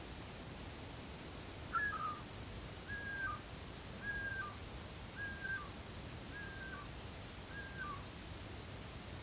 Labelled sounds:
Great Spotted Cuckoo (Clamator glandarius)
- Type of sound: nocturnal flight call
- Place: Vallès Oriental (near Castellterçol), Barcelona, Catalunya, Spain
- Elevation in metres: 750
- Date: 2020-04-06 02:31